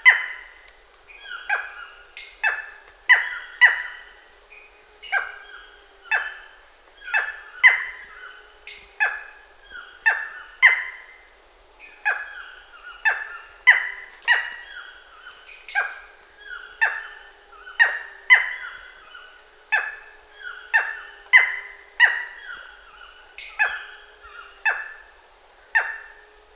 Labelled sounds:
Plumbeous Forest Falcon (Micrastur plumbeus)
- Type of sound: song